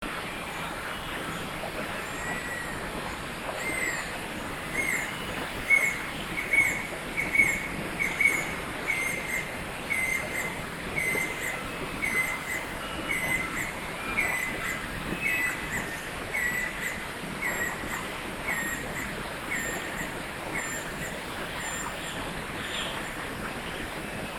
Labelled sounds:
Banded Kingfisher (Lacedo pulchella)
- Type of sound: song
- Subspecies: melanops
- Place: SAFE project, Sabah, Borneo, Malaysia
- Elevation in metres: 180
- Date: 2015-02-13 08:00